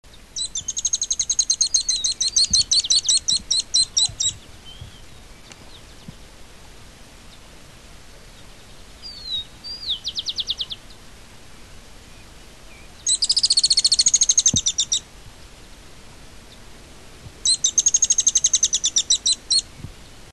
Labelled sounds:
Brown-capped Tit-Spinetail (Leptasthenura fuliginiceps)
- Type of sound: vocalizations
- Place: Chuquisaca: N. of Tarabuco, Bolivia
- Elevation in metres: 3350
- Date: 1995-03-09